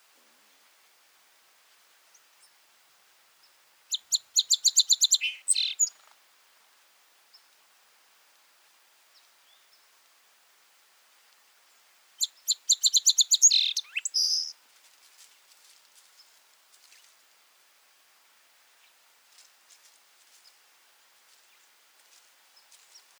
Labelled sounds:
Song Sparrow (Melospiza melodia)
- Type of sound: song